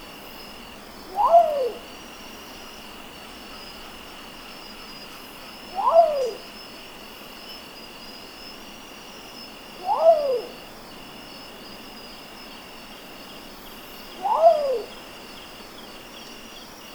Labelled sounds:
Long-tailed Potoo (Nyctibius aethereus)
- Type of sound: canto